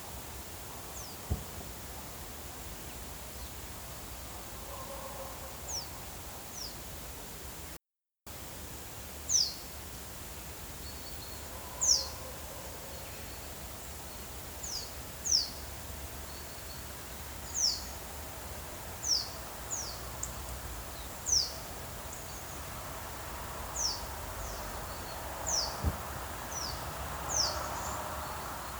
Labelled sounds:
Common Reed Bunting (Emberiza schoeniclus)
- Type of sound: call
- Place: Szczucin, Małopolskie, Poland
- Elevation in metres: 170
- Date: 2021-10-17 08:08